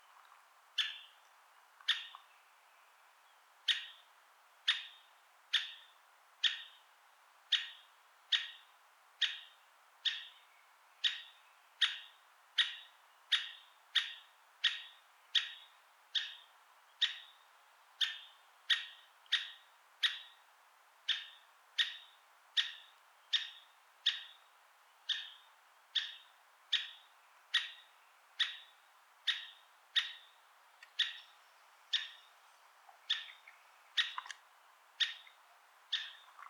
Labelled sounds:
White-backed Woodpecker (Dendrocopos leucotos)
- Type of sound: alarm call
- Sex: female
- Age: adult
- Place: Rozsypaniec, Gmina Lutowiska, Bieszczady County, Podkarpackie, Poland
- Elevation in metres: 1000
- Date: 2020-05-13 13:05